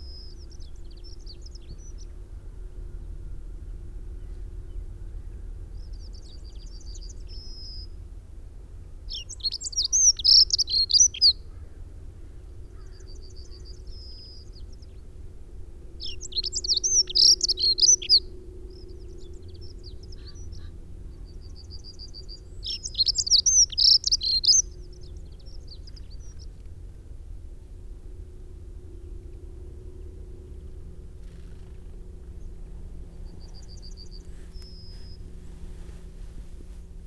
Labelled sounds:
Dunnock (Prunella modularis)
- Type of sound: call